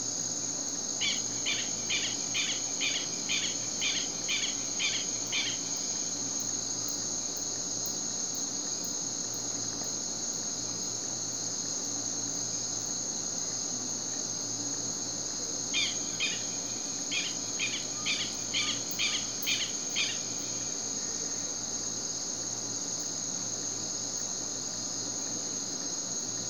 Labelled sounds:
Southern Lapwing (Vanellus chilensis)
- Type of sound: call